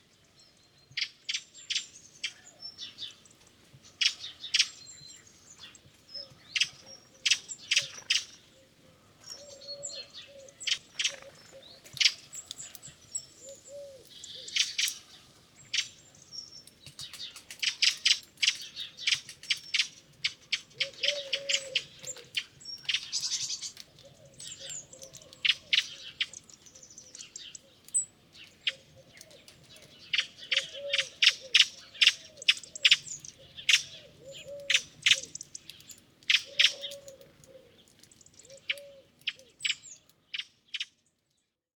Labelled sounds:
Redwing (Turdus iliacus)
- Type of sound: alarm call, call
- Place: Chassey, Côte-d'Or, Bourgogne-Franche-Comté, France
- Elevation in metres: 320
- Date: 2021-02-14 08:45